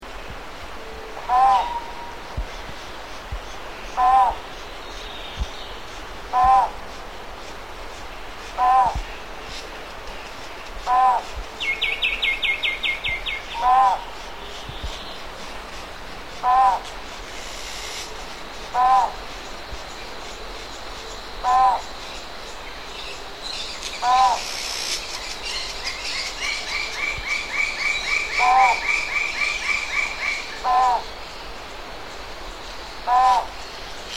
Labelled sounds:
Broad-billed Motmot (Electron platyrhynchum)
- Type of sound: song
- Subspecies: pyrrholaemum
- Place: Las Mercedes, La Paz, Bolivia
- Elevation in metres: 800
- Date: 1995-07-10 10:05
- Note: After playback of Blue-crowned Motmot Momotus momota vocalizations! 5 km from Chamaca towards Villa Barrientos